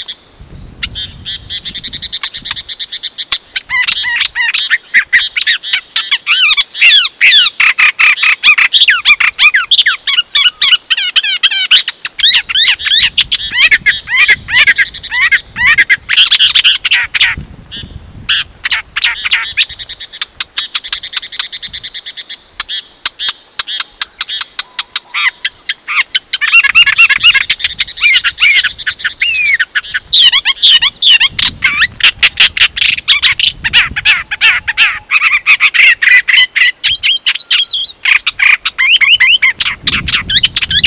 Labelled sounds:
Thick-billed Warbler (Arundinax aedon)
- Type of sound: song